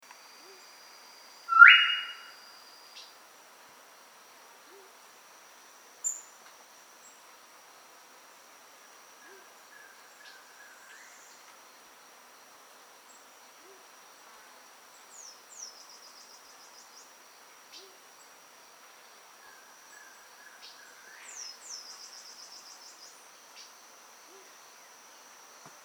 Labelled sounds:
Pale-browed Tinamou (Crypturellus transfasciatus)
- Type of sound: song
- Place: Jorupe NR, Loja, Ecuador
- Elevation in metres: 650
- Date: 2018-03-28